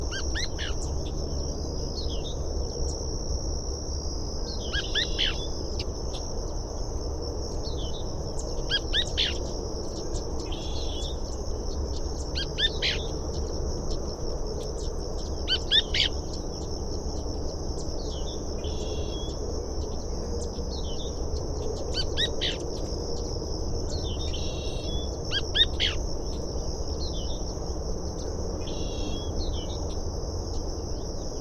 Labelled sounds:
Rufous-breasted Spinetail (Synallaxis erythrothorax)
- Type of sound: flight call, song
- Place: Minatitlán, Minatitlán, Veracruz, Mexico
- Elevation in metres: 30
- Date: 2016-02-26 09:00